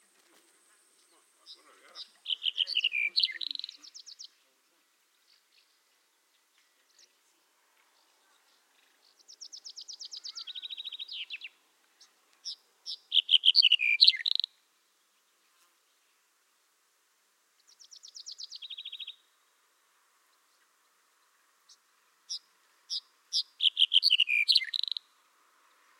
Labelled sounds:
Black-headed Bunting (Emberiza melanocephala)
- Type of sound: song
- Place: Bosco Chiesanuova, Verona, Veneto, Italy
- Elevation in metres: 1500
- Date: 2015-07-04 18:00